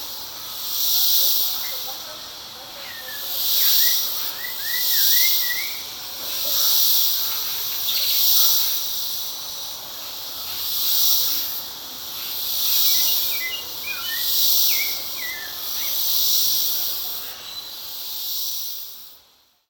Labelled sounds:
Audubon's Oriole (Icterus graduacauda)
- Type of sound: song